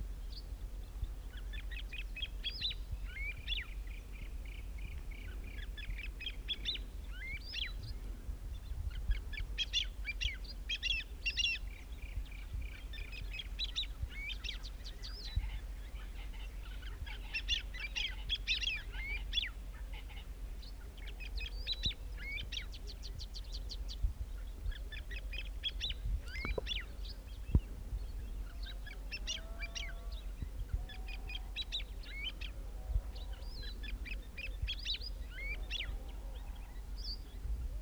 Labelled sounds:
Grey-winged Francolin (Scleroptila afra)
- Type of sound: call